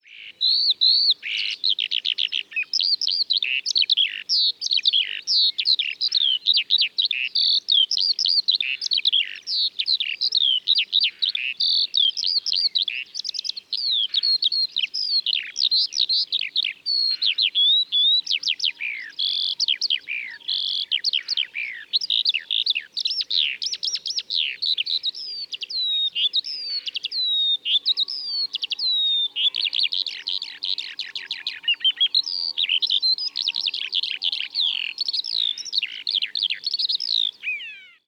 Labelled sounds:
Eurasian Skylark (Alauda arvensis)
- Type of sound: song
- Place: Penderi, Valles pagasts, Latvia
- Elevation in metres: 50
- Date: 2005-06-11 11:10